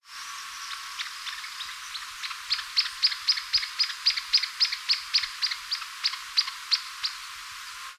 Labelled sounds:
White-throated Tyrannulet (Mecocerculus leucophrys)